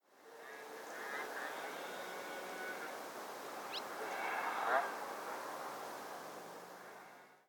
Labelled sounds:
Spotted Crake (Porzana porzana)
- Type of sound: nocturnal flight call
- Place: Tarnos, Landes, Nouvelle-Aquitaine, France
- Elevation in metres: 40
- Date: 2022-05-08 02:10